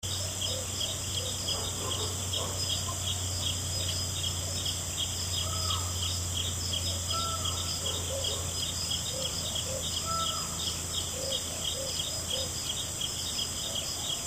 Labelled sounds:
Russet-crowned Motmot (Momotus mexicanus)
- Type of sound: song
- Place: El Rincón, La Laguna, Cuauhtémoc Municipality, Colima, Colima, Mexico
- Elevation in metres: 1000
- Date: 2021-10-09 07:30